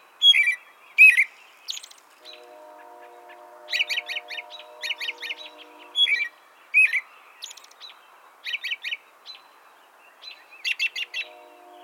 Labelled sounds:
American Robin (Turdus migratorius)
- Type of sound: song